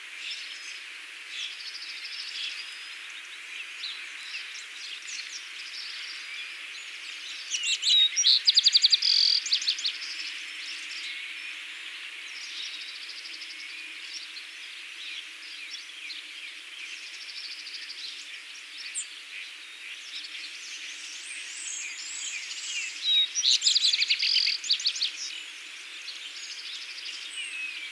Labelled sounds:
Vesper Sparrow (Pooecetes gramineus)
- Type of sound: song